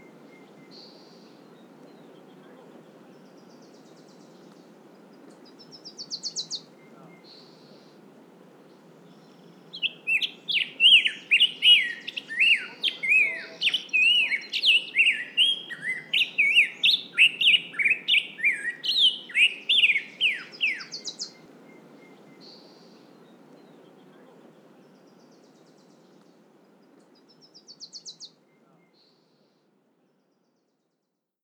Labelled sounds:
Black-headed Grosbeak (Pheucticus melanocephalus)
- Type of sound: song